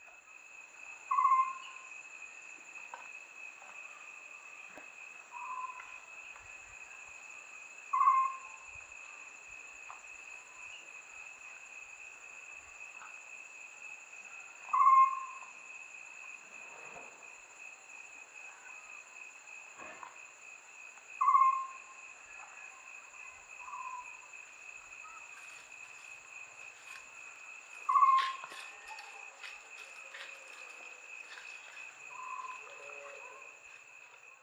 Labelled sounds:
African Scops Owl (Otus senegalensis)
- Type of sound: song
- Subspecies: senegalensis
- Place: Réserve Naturelle Communautaire de Dindefelo, Kédougou, Senegal
- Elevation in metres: 240
- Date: 2018-02-24 19:30